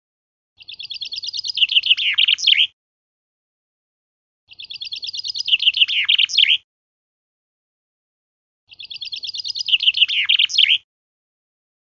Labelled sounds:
Common Chaffinch (Fringilla coelebs)
- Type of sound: song
- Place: Bombarral, Portugal
- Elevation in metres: 150